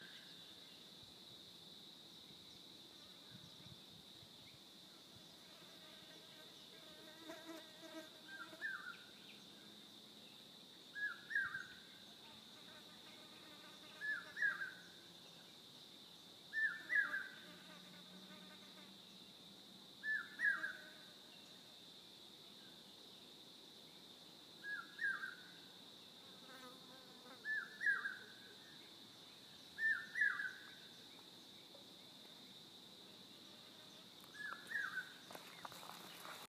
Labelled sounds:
Common Hawk-Cuckoo (Hierococcyx varius)
- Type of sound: song
- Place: Shivansai, Thane, Maharashtra, India
- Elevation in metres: 30
- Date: 2016-05-07 09:00